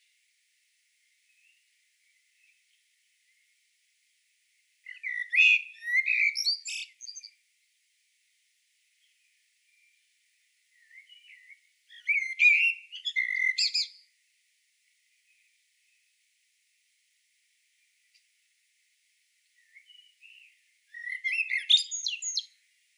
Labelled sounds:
Common Blackbird (Turdus merula)
- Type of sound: song